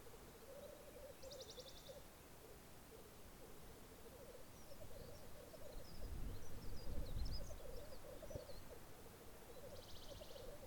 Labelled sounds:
Black Grouse (Lyrurus tetrix)
- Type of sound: song